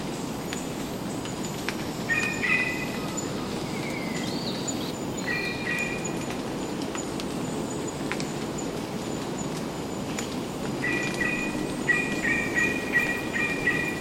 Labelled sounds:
Greater Racket-tailed Drongo (Dicrurus paradiseus)
- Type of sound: call
- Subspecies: platurus
- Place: Central Catchment Nature Reserve, Singapore
- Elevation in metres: 60
- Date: 2013-08-12 09:00